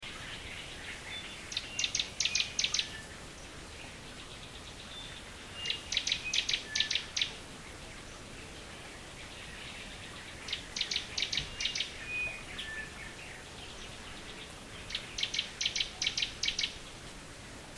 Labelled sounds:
Grey-backed Camaroptera (Camaroptera brevicaudata)
- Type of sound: call
- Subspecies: griseigula
- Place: Gwassi Hills, Kenya
- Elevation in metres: 1900
- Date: 2014-11-02 09:20